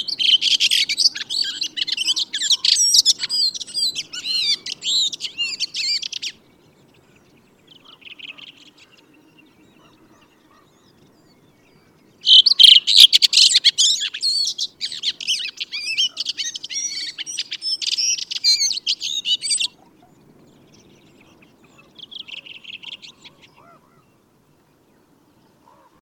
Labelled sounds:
Redwing (Turdus iliacus)
- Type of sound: song